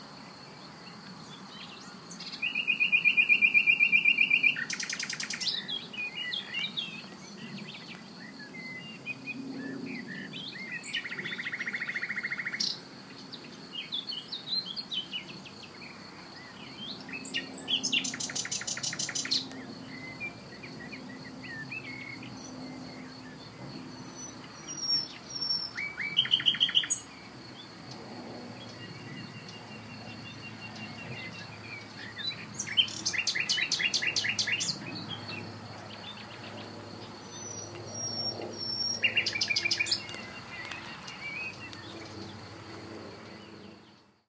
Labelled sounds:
Common Nightingale (Luscinia megarhynchos)
- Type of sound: song
- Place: Ins, Erlach, Bern, Switzerland
- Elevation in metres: 480
- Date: 2019-04-25 16:30